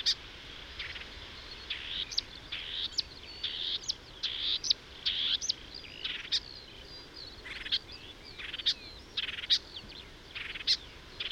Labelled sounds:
Marsh Warbler (Acrocephalus palustris)
- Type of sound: song